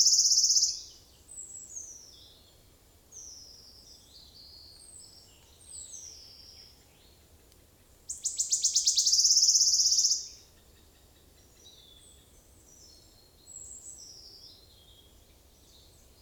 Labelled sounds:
Wood Warbler (Phylloscopus sibilatrix)
- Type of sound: song